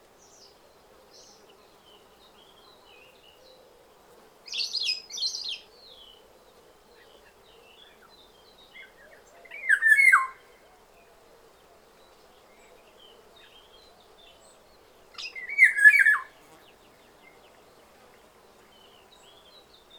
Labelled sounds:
Eurasian Golden Oriole (Oriolus oriolus)